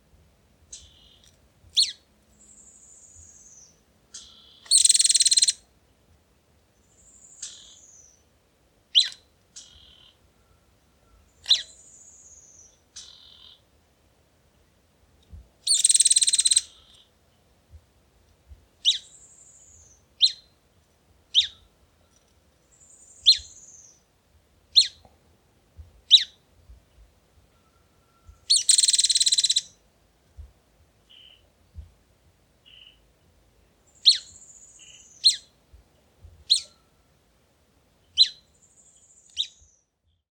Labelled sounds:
Ferruginous Antbird (Drymophila ferruginea)